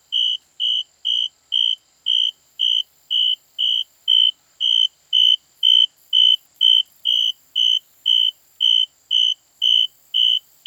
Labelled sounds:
Oecanthus euryelytra
- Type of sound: calling song